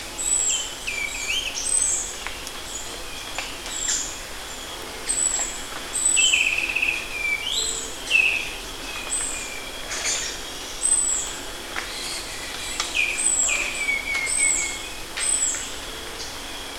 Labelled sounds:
Black-and-white Becard (Pachyramphus albogriseus)